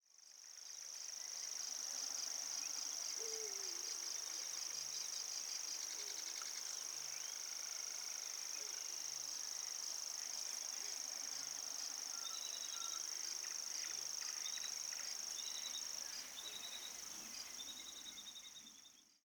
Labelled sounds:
Eurasian Eagle-Owl (Bubo bubo)
- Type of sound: song
- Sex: male
- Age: adult
- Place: Gmina Trzcianne (near Gugny), Mońki County, Podlaskie Voivodeship, Poland
- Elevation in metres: 100
- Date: 2023-06-03 02:40